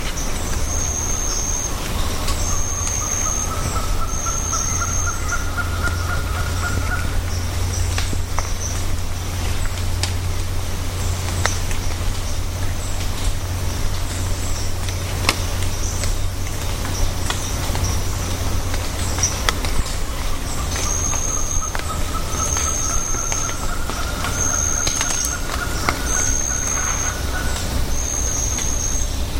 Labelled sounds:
White-collared Kite (Leptodon forbesi)
- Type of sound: song
- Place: Pernambuco, Brazil
- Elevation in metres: 420
- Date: 2012-04-04 09:00
- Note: "Typical" song